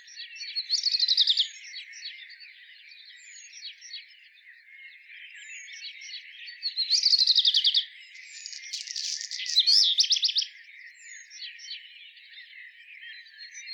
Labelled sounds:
Black Redstart (Phoenicurus ochruros)
- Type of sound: song